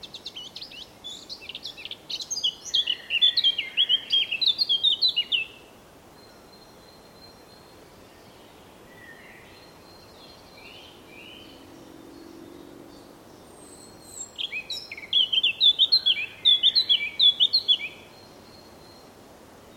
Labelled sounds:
Eurasian Blackcap (Sylvia atricapilla)